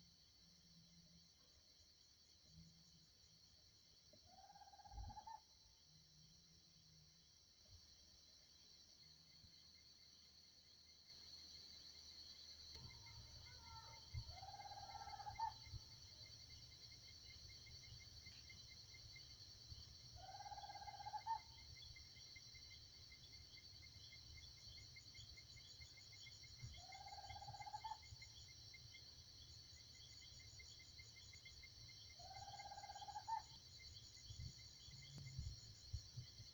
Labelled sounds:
Tropical Screech Owl (Megascops choliba)
- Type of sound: song